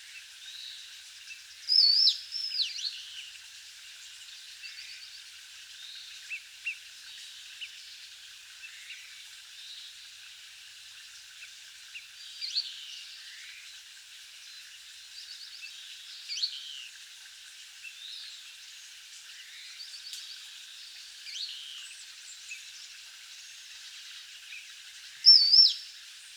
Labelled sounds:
Greenish Elaenia (Myiopagis viridicata)
- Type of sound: song